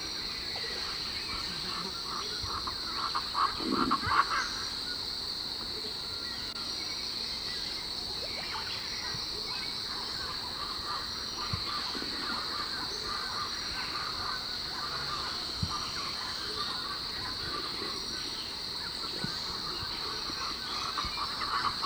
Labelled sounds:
Speckled Chachalaca (Ortalis guttata)
- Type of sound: song